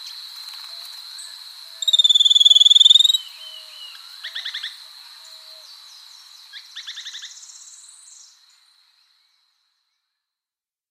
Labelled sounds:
Chestnut-crowned Becard (Pachyramphus castaneus)
- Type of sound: call
- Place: Parque Estadual Intervales, SP, Brazil
- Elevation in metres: 800
- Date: 2016-09-11 07:15